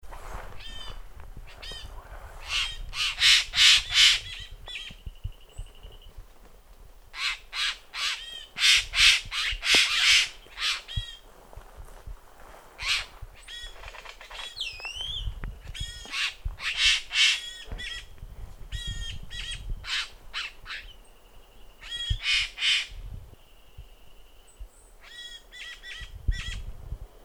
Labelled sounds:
White-collared Jay (Cyanolyca viridicyanus)
- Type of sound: call
- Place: Paucartambo, Cuzco, Peru
- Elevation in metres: 2300
- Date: 2014-11-22 16:30
- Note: Montane/Yungas forest at 2800 masl. No rain